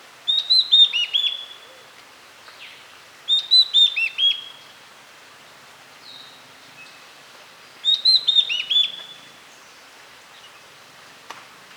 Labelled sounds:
Mountain Wren-Babbler (Gypsophila crassa)
- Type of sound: song